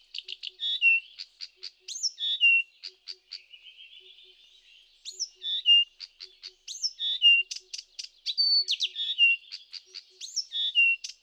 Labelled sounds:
Blyth's Reed Warbler (Acrocephalus dumetorum)
- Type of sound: song